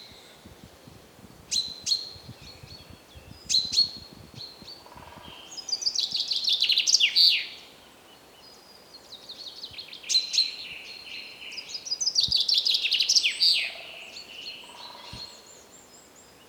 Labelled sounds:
Common Chaffinch (Fringilla coelebs)